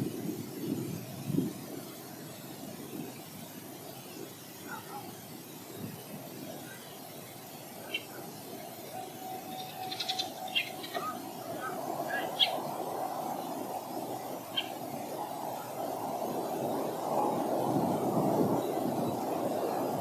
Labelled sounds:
Eurasian Tree Sparrow (Passer montanus)